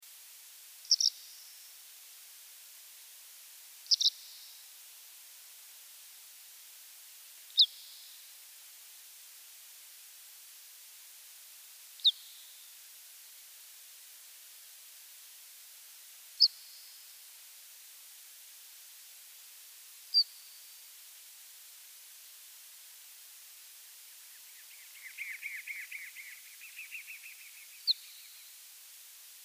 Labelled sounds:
Horned Lark (Eremophila alpestris)
- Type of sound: call, song
- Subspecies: enertera
- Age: adult
- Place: N of Laguna Manuela, Ensenada, Baja California, Mexico
- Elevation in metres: 0
- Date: 2021-04-22 05:47
- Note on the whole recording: vocalizing before sunrise on the ground; very open sandy desert near the coast